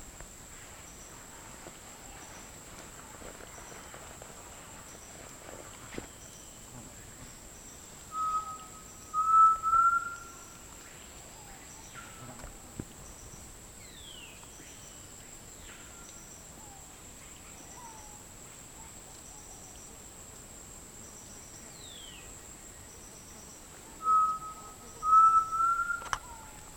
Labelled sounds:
Undulated Tinamou (Crypturellus undulatus)
- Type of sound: song